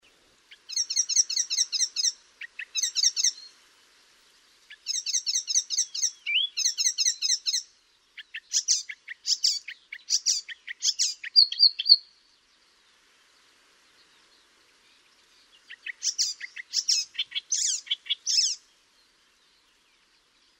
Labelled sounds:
Icterine Warbler (Hippolais icterina)
- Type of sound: song
- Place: Mörbylånga Municipality, Kalmar län, Sweden
- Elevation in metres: 0
- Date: 2019-06-09 04:19